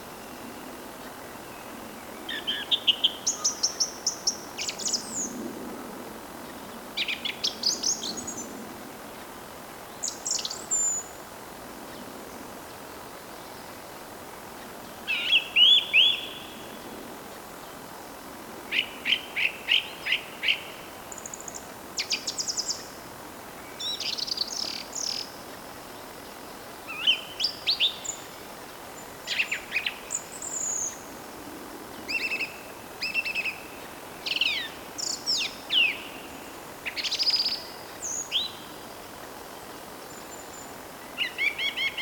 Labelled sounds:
Song Thrush (Turdus philomelos)
- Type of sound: song